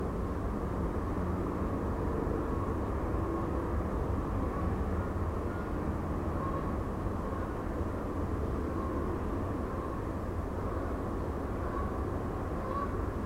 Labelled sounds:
Canada Goose (Branta canadensis)
- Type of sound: nocturnal flight call
- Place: Great Britain (near Shirley), West Midlands, England, United Kingdom
- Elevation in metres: 130
- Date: 2020-03-07 00:30
- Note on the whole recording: Recorded over a suburban housing estate during a nocturnal migration recording session. A mild evening with a light SSW wind. Presumed to be local flying birds. Recording not modified in any way